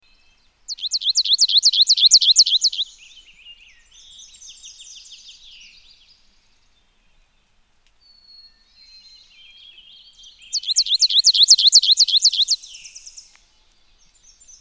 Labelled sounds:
American Goldfinch (Spinus tristis)
- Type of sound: song
- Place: Aroostook NWR, Aroostook Co., Maine, United States
- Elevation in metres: 200
- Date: 2011-05-29 19:30